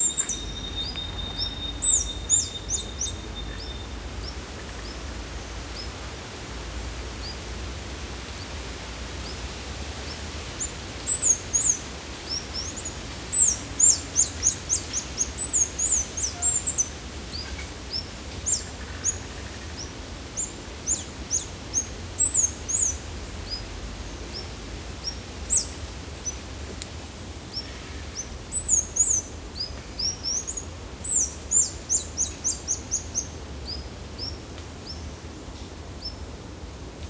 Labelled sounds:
Reddish Hermit (Phaethornis ruber)
- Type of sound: call, song
- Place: RVS Mata do Buraquinho, João Pessoa, Paraíba, Brazil
- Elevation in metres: 20
- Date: 2017-10-13 10:00
- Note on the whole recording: In the lower stratum of the forest. Adult male